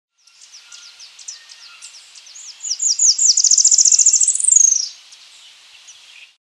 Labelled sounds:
Tropical Parula (Setophaga pitiayumi)
- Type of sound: song
- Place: Ubatuba - Pica Pau area, Sao Paulo, Brazil
- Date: 2004-07-25 08:15
- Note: ID certainty 100%. (Archiv. tape 324 side A track 4 seq. B)